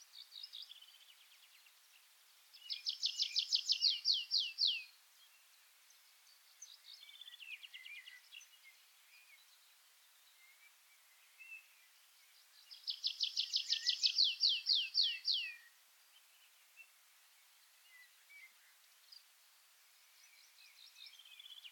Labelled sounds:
Tree Pipit (Anthus trivialis)
- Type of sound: song